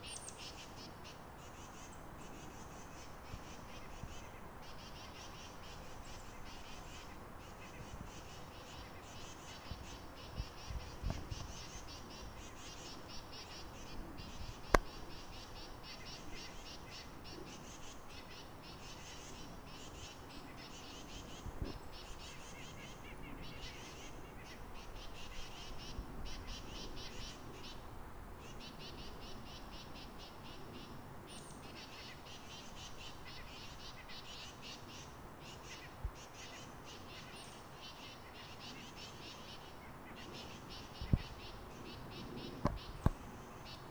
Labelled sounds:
Tufted Titmouse (Baeolophus bicolor)
- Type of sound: call